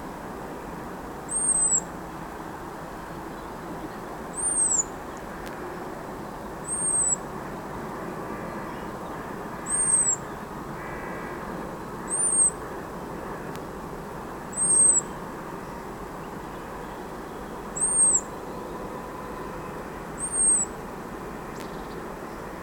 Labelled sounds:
European Robin (Erithacus rubecula)
- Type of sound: alarm call